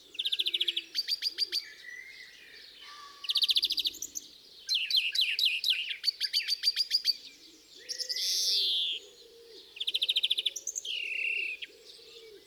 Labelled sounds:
European Greenfinch (Chloris chloris)
- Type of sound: call, song
- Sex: male
- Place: Ryedale District (near Helperthorpe), North Yorkshire, England, United Kingdom
- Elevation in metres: 80
- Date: 2012-05-12 08:40
- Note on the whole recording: Greenfinch soundscape ... open mics ... not filtered